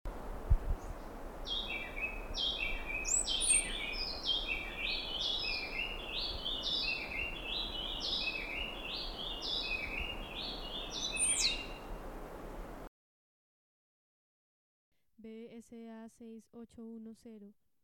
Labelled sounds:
Grey-breasted Wood Wren (Henicorhina leucophrys)
- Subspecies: leucophrys